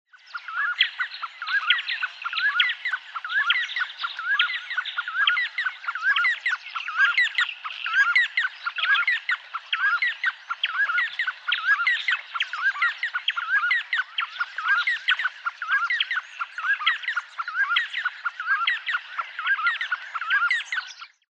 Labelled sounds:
D'Arnaud's Barbet (Trachyphonus darnaudii)
- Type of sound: duet, song
- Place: South of Yabello, Ethiopia
- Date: 2015-12-15 8:00